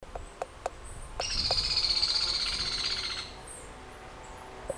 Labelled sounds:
Hairy Woodpecker (Leuconotopicus villosus)
- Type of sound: song
- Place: Volcan Poas NP, Costa Rica
- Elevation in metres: 2400
- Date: 2012-04-24